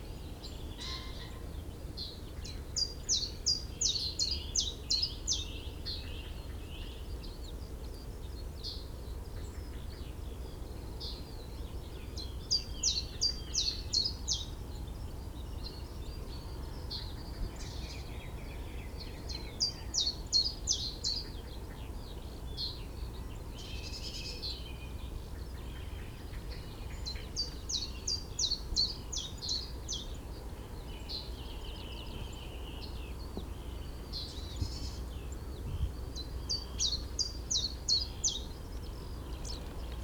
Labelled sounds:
Common Chiffchaff (Phylloscopus collybita)
- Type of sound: song